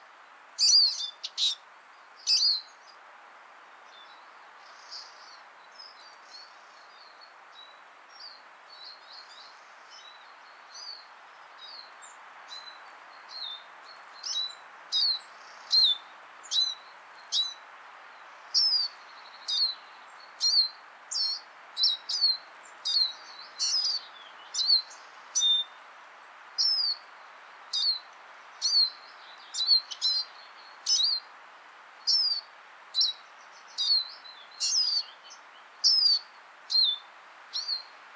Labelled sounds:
Eurasian Siskin (Spinus spinus)